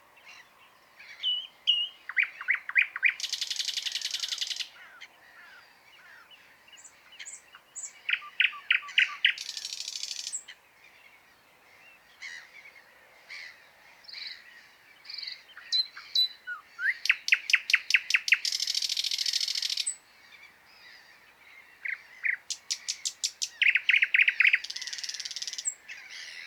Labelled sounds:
Thrush Nightingale (Luscinia luscinia)
- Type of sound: song
- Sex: male
- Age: adult
- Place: Skive, Skive Municipality, Central Denmark Region, Denmark
- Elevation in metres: 0
- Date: 2021-05-29 22:28